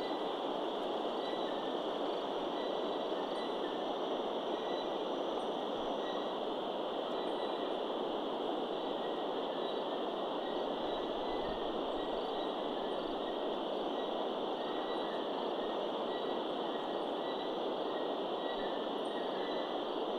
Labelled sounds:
Usambara Eagle-Owl (Bubo vosseleri)
- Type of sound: song